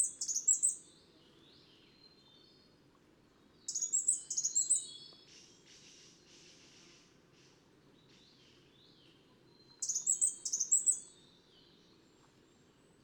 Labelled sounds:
Fire-breasted Flowerpecker (Dicaeum ignipectus)
- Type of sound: song